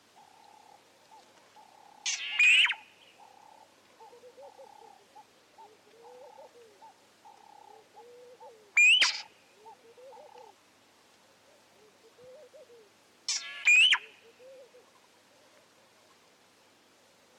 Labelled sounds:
Crimson-breasted Shrike (Laniarius atrococcineus)